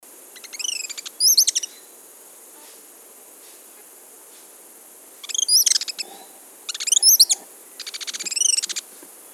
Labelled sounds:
Crested Becard (Pachyramphus validus)
- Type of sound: call, song
- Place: Parque Estadual Mata dos Godoy, Londrina - PR, Brazil
- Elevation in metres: 650
- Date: 2014-10-15 11:09